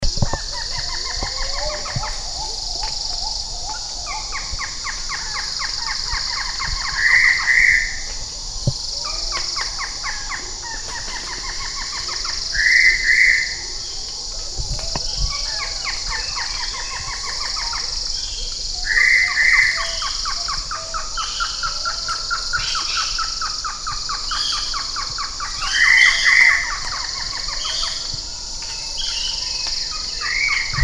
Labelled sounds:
Biak Paradise Kingfisher (Tanysiptera riedelii)
- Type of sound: call
- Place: Biak, Papua Barat (West Papua), Indonesia
- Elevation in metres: 120
- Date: 2017-10-09 10:00